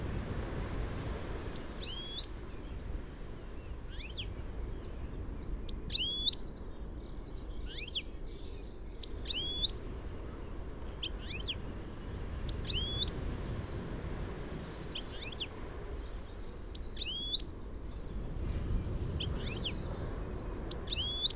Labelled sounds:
European Goldfinch (Carduelis carduelis)
- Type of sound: call, high calls
- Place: Ireland (near Tara Hill), Wexford, County Wexford, Ireland
- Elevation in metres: 240
- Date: 2022-02-23 09:30